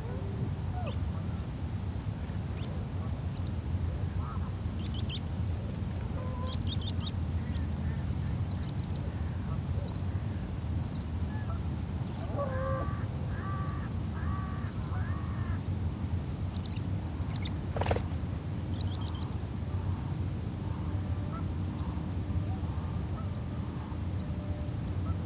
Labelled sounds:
Meadow Pipit (Anthus pratensis)